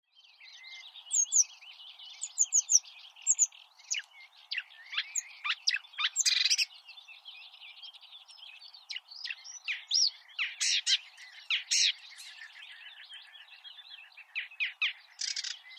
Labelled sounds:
Marsh Warbler (Acrocephalus palustris)
- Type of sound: song
- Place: Buytenpark west, Zoetermeer, ZH, Netherlands
- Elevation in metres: -5
- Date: 2014-06-02 05:15